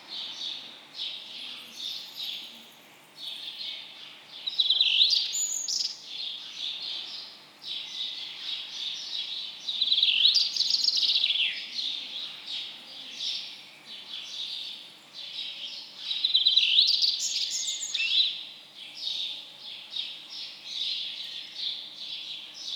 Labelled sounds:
Common Redstart (Phoenicurus phoenicurus)